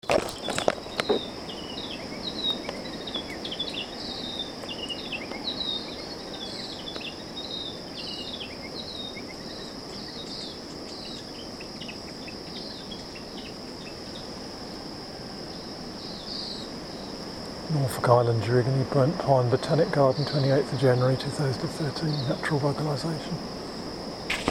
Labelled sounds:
Norfolk Gerygone (Gerygone modesta)
- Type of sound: song
- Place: Burnt Pine Botanic Gardens, Australia
- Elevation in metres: 160
- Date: 2013-01-28 10:30